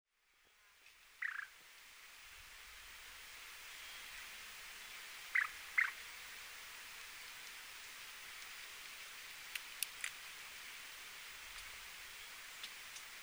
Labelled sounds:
Highland Elaenia (Elaenia obscura)
- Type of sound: call
- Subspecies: sordida
- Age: adult
- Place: Pico Caledônia, RJ, Brazil
- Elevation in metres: 1900
- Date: 2020-09-11 10:28